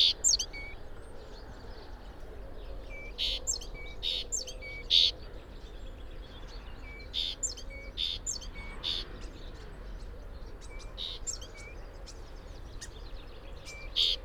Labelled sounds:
Great Tit (Parus major)
- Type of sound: call